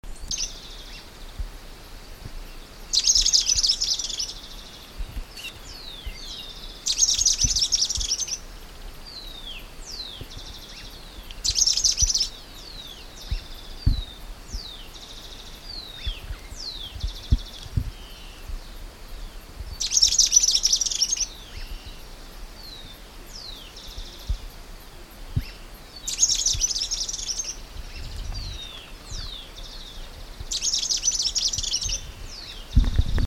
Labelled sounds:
Black Flowerpiercer (Diglossa humeralis)
- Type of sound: song
- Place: Bosque de Cuyas, Ayabaca, Piura, Peru
- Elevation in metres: 2800
- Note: Unidentified sounds: